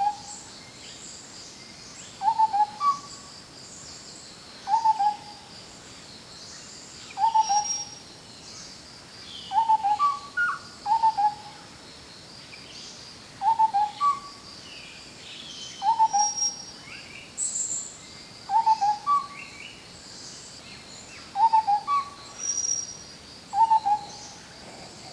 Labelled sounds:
Indian Scimitar Babbler (Pomatorhinus horsfieldii)